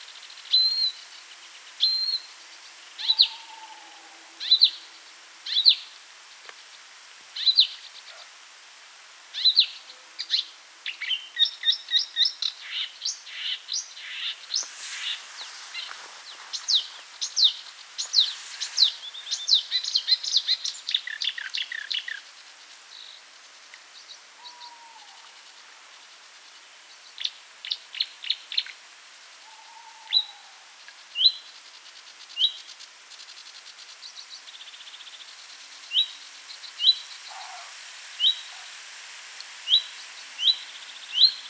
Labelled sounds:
Marsh Warbler (Acrocephalus palustris)
- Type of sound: song